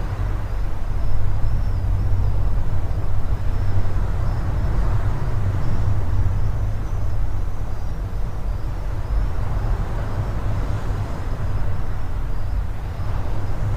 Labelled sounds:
White-rumped Swift (Apus caffer)